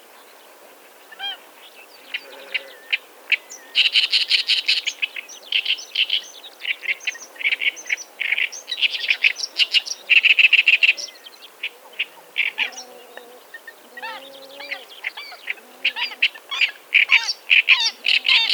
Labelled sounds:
Oriental Reed Warbler (Acrocephalus orientalis)
- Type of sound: song